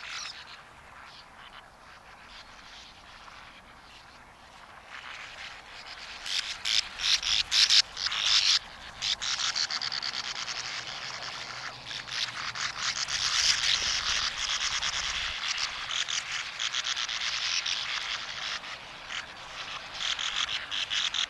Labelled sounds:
Sand Martin (Riparia riparia)